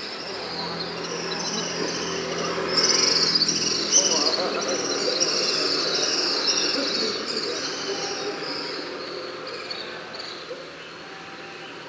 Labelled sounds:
House Swift (Apus nipalensis)
- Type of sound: call